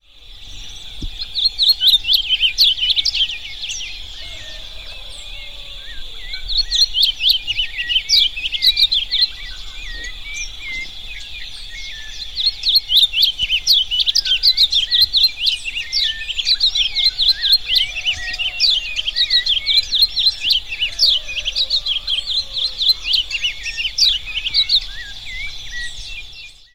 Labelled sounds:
Southern Yellowthroat (Geothlypis velata)
- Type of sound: song
- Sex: male
- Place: Intervales State Park, Guapiara, São Paulo State, Brazil
- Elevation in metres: 800
- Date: 1999-12-20 08:00
- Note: bird singing near a pound